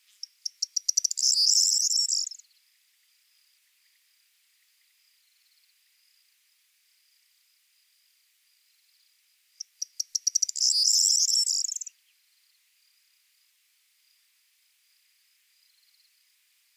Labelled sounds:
Corn Bunting (Emberiza calandra)
- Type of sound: song